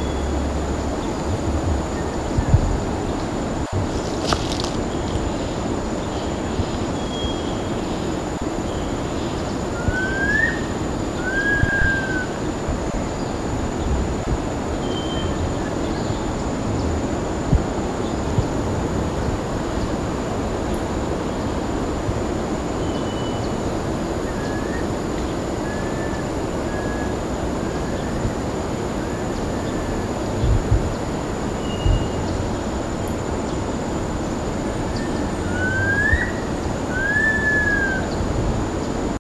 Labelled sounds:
Barred Puffbird (Nystalus radiatus)
- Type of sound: song